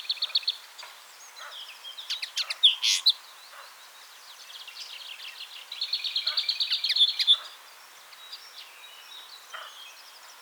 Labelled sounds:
Common Linnet (Linaria cannabina)
- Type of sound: song